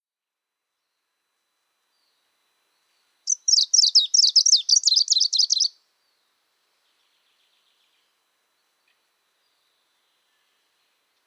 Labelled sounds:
Greenish Warbler (Phylloscopus trochiloides)
- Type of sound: song
- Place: Tartu, Tartu City, Tartu maakond, Estonia
- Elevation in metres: 80
- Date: 2021-06-05 06:30